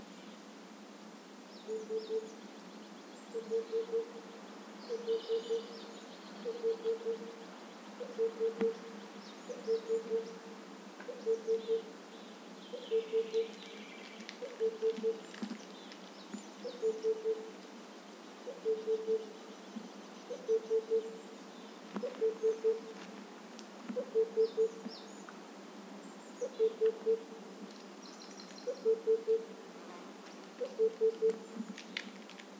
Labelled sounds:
Himalayan Cuckoo (Cuculus saturatus)
- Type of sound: song
- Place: Da'anshan, Beijing, Beijing Shi, China
- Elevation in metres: 650
- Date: 2023-06-01 10:02